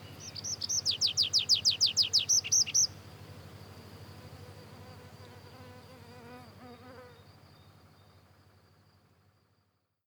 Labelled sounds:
Tree Pipit (Anthus trivialis)
- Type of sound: song